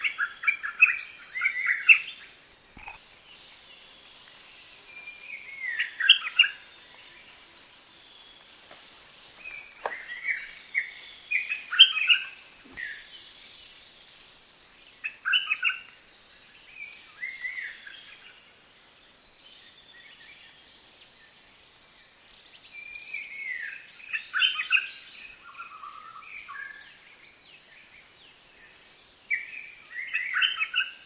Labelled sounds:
Stripe-throated Bulbul (Pycnonotus finlaysoni)
- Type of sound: call
- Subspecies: eous
- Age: adult
- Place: Tmat Boey, Preah Vihear Province, Cambodia
- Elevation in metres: 70
- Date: 2016-03-25 09:00